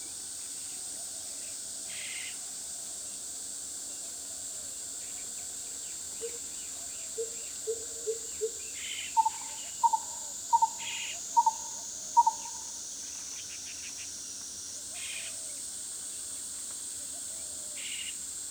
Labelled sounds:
Lesser Coucal (Centropus bengalensis)
- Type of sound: song